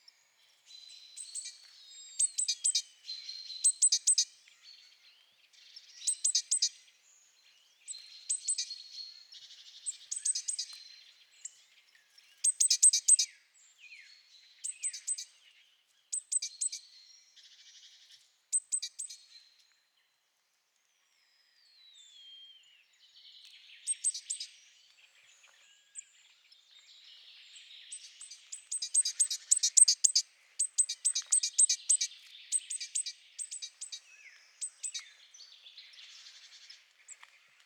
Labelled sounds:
Great Tit (Parus major)
- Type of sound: alarm call, call
- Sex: male
- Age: adult
- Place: Chassey, Côte-d'Or, Bourgogne-Franche-Comté, France
- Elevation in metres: 340
- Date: 2023-02-25 09:05
- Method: in the hand